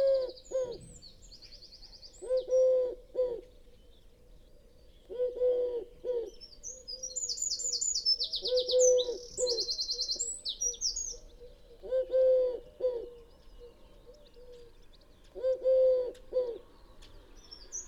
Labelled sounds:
Eurasian Collared Dove (Streptopelia decaocto)
- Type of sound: song